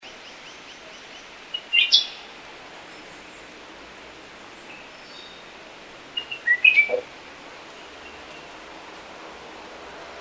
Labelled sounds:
Streak-breasted Honeyeater (Territornis reticulata)
- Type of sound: song
- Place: Bipolo, Timor Barat, Indonesia
- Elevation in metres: 30
- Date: 2015-06-23 09:00